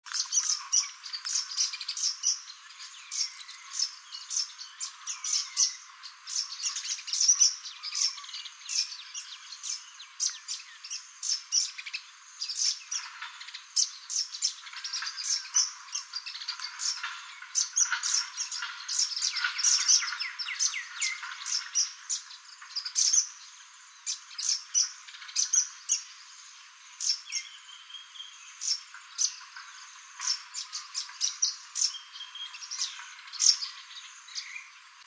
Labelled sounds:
Grey-breasted Prinia (Prinia hodgsonii)
- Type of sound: call, song
- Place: Tambon Ton Thong Chai, Amphoe Mueang Lampang, Chang Wat Lampang, Thailand
- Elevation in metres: 280
- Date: 2017-09-10 10:00